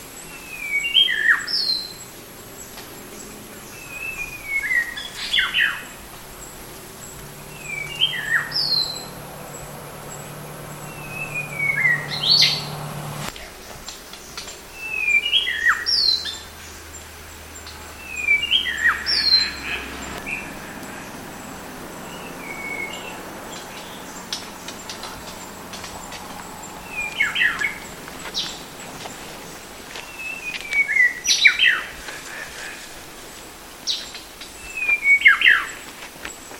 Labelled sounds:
White-vented Shama (Copsychus niger)
- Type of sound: call, song
- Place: Sabang, Palawan, Philippines
- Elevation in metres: 110
- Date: 2015-01-30 09:30